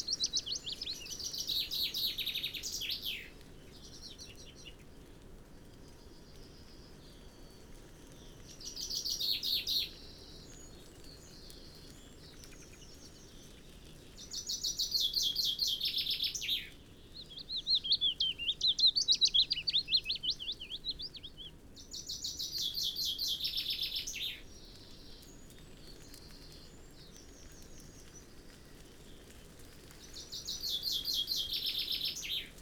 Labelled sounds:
Willow Warbler (Phylloscopus trochilus)
- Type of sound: song